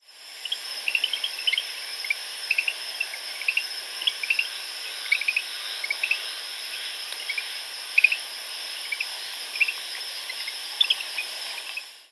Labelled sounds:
Cuban Flat-headed Frog (Eleutherodactylus planirostris)
- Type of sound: advertisement call, territorial call
- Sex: male
- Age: adult
- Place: Miami-Dade County, Florida, United States
- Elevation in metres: 0
- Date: 2018-05-18 00:10
- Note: High pass filtering to remove some background Squirrel Treefrogs